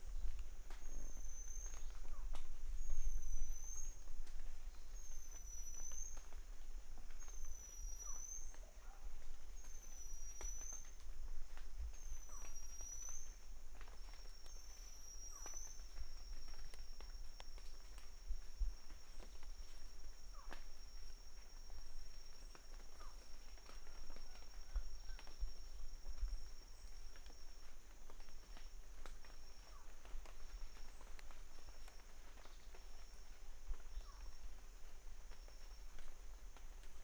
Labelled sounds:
Andean Laniisoma (Laniisoma buckleyi)
- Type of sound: call, song
- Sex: male
- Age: adult
- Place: Comunidad Wakami, Morona Santiago prov., Ecuador
- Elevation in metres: 1080
- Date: 2023-10-28 11:00
- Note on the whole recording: Possible lek site. One bird singing at dawn, another found c. 400 m away started singing at mid-morning. Two individuals disputed a perch in subcanopy, at c. 12 m height and had aggresive interactions at a fruiting tree (see next recordings at the same site)